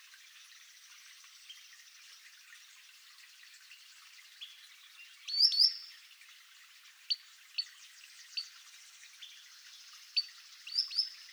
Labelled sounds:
Solitary Sandpiper (Tringa solitaria)
- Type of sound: call